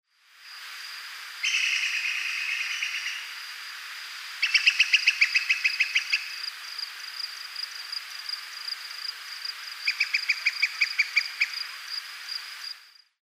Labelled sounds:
Iberian Green Woodpecker (Picus sharpei)
- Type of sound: call
- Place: Nocito, Nueno, Spain
- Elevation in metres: 975
- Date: 2012-07-17 19:00